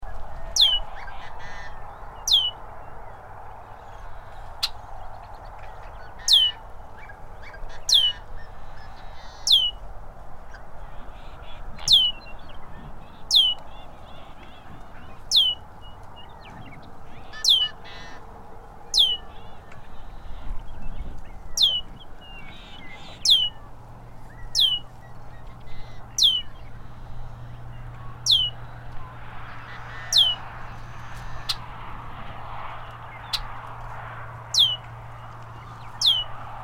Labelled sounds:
Red-winged Blackbird (Agelaius phoeniceus)
- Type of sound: call
- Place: Echo Canyon SWA, Archuleta County, Colorado, United States
- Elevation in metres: 2200
- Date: 2014-06-08 09:50
- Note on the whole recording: Loud, repetitive whistle calls from bird in marshy area near reservoir entrance road